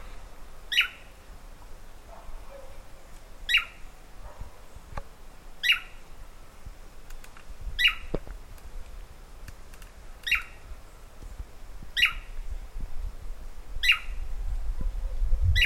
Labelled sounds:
Blue Manakin (Chiroxiphia caudata)
- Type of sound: call
- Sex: male
- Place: Bairro do Guaraú, Peruíbe, São Paulo State, Brazil
- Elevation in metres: 10
- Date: 2013-03-03 06:00